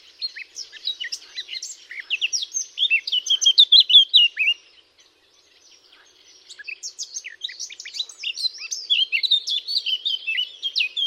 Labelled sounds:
Eurasian Blackcap (Sylvia atricapilla)
- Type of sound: song
- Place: Wyspa Sobieszewska, Poland
- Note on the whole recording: Male singing in the bushes in May